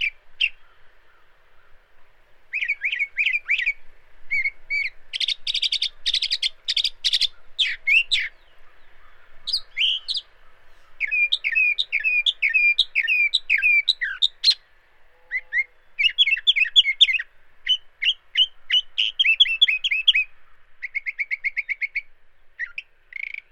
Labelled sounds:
Northern Mockingbird (Mimus polyglottos)
- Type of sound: song